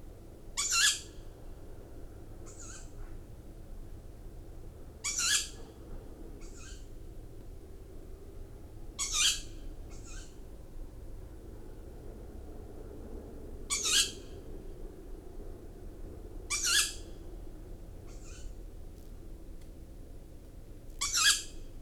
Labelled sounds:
Tawny Owl (Strix aluco)
- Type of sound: call